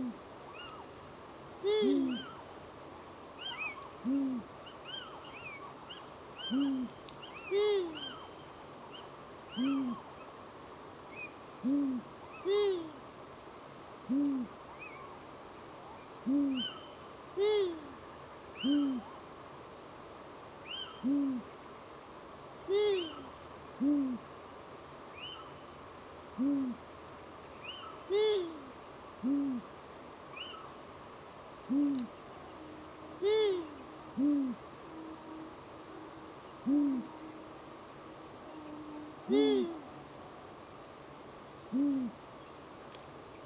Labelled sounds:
Long-eared Owl (Asio otus)